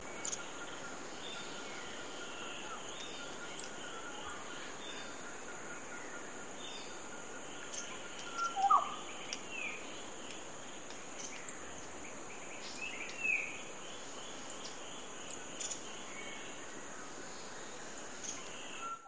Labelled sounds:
Rufous-crowned Eremomela (Eremomela badiceps)
- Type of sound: call
- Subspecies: fantiensis
- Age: adult, juvenile
- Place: Forêt classée du Mont Tonkoui, Man, Montagnes District, Ivory Coast
- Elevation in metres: 1100
- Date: 2020-01-12 09:30
- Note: Small family group foraging